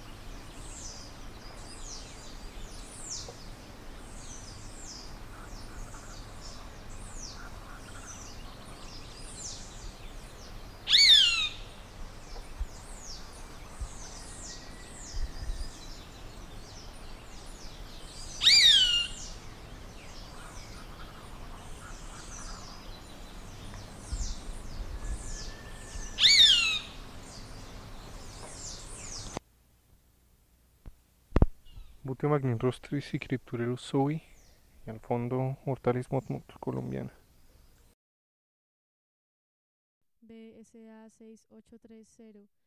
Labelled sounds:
Roadside Hawk (Rupornis magnirostris)